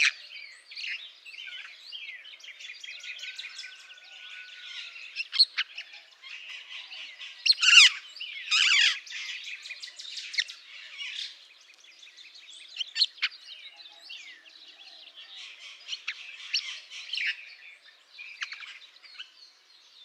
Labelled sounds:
White-fronted Amazon (Amazona albifrons)
- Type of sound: call